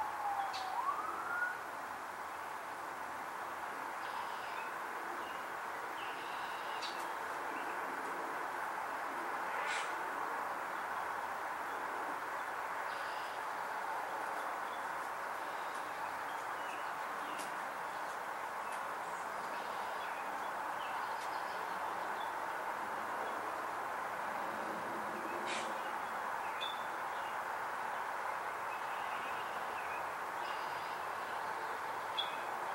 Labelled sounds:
Red-winged Blackbird (Agelaius phoeniceus)